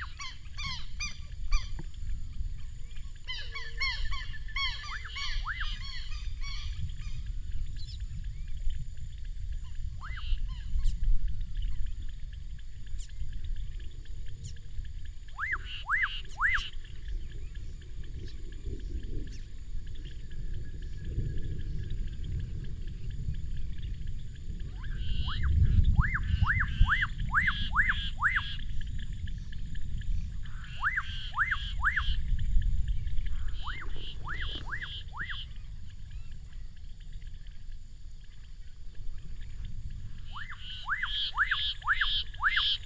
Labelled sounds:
Black-capped Donacobius (Donacobius atricapilla)